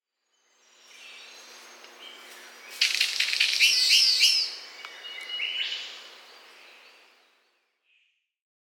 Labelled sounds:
Golden Bowerbird (Prionodura newtoniana)
- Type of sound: call
- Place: Mount Hypipamee NP, Atherton Tableland Qld, Australia
- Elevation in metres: 1000
- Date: 2013-11-21 09:00